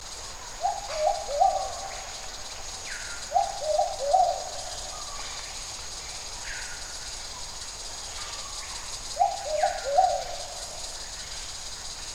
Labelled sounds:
Plumbeous Pigeon (Patagioenas plumbea)
- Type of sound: song
- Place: Rio Cristalino Jungle Lodge, Mato Grosso, Brazil
- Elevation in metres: 200
- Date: 2005-07-24 09:15